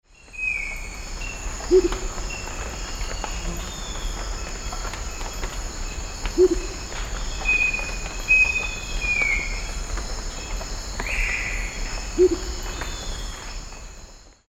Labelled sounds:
Rufous Motmot (Baryphthengus martii)
- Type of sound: call
- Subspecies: semirufus
- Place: Esmeraldas: Playa de Oro, village and vicinity, Río Santiago, Ecuador
- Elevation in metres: 150
- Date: 1997-07-28